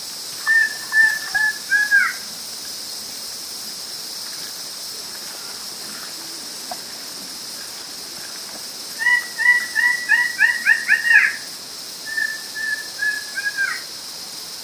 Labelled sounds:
Mouse-colored Antshrike (Thamnophilus murinus)
- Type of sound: song
- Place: Iranduba, Amazonas, Brazil
- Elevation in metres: 40
- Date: 2019-08-04 13:02